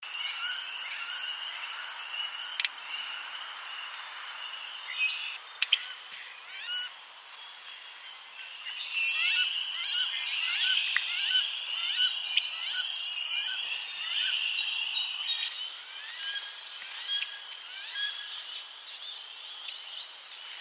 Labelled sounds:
Wood Duck (Aix sponsa)
- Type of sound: call
- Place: BENNETT MEADOWS, NORTHFIELD, MA, United States
- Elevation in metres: 500
- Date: 2011-04-11